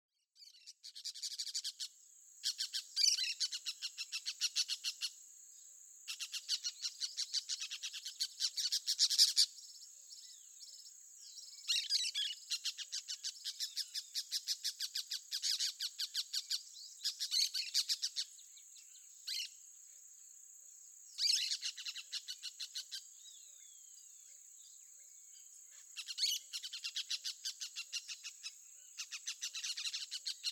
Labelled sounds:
Orange-fronted Parakeet (Eupsittula canicularis)
- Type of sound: call
- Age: adult
- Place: El Fortín, Pijijiapan, Chiapas, Mexico
- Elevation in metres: 10
- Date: 2013-08-02 15:49